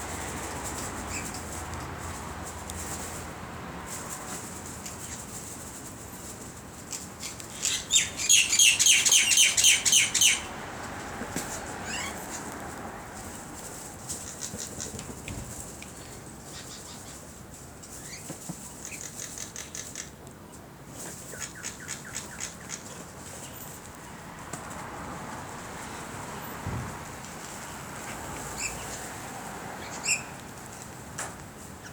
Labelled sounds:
Australian White Ibis (Threskiornis molucca)
- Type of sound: call